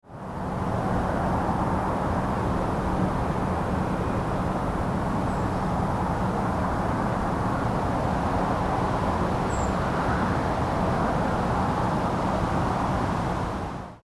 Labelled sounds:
Redwing (Turdus iliacus)
- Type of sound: flight call, nocturnal flight call
- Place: Pihlajamäki, Helsinki, Uusimaa, Finland
- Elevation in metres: 40
- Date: 2019-06-30 23:47